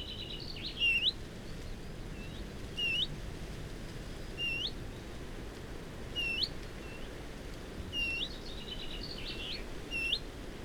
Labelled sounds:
Willow Warbler (Phylloscopus trochilus)
- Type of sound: call